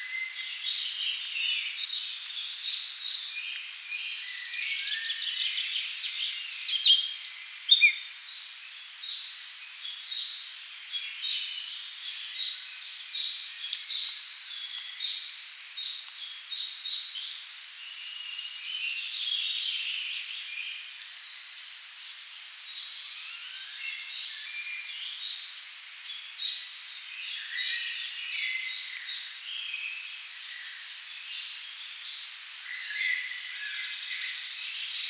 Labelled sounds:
Collared Flycatcher (Ficedula albicollis)